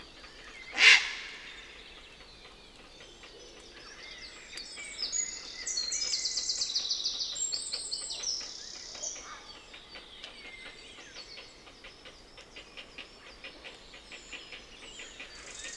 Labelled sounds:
Grey Heron (Ardea cinerea)
- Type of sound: begging call, call
- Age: adult, nestling
- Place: Eastwood, River Avon, Bristol, England, United Kingdom
- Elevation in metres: 30
- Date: 2021-03-20 06:50
- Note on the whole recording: Grey Herons in a heronry. The recording follows XC669640. Please see XC669637 for details about the breeding colony here. Recorded with home made SASS and Olympus LS-12. EQ adjusted below 150 Hz to remove a little background rumble and light editing in a few places to remove some distant road noise below 200 Hz